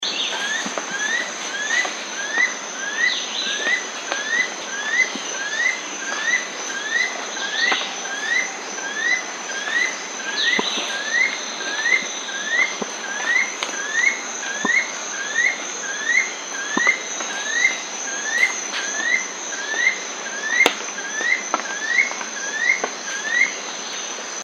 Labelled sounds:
Spotted Puffbird (Bucco tamatia)
- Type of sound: song
- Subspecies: pulmentum
- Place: Shiripuno Amazon Lodge, Huaorani reserve, border of Orellana and Pastaza, Ecuador
- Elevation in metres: 220
- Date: 2007-05-08 07:22